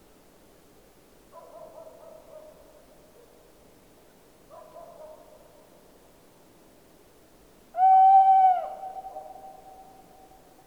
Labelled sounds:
Tawny Owl (Strix aluco)
- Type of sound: call